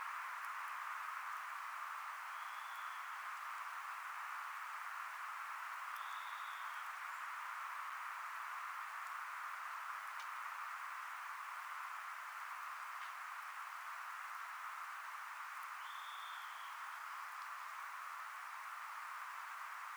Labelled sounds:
Water Rail (Rallus aquaticus)
- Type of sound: nocturnal flight call
- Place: Kerlouan, France
- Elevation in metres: 10
- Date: 2024-01-23 01:30